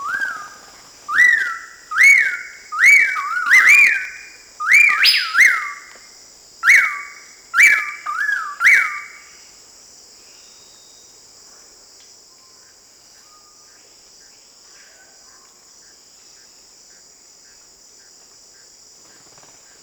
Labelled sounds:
Screaming Piha (Lipaugus vociferans)
- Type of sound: call
- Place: Madre de Dios, CICRA-Los Amigos Research Station, Peru
- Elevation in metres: 280
- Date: 2010-08-19 06:30
- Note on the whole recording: calls made by a small group of 4-5 individuals; canopy of lowland tropical forest; Field Number: JRS 019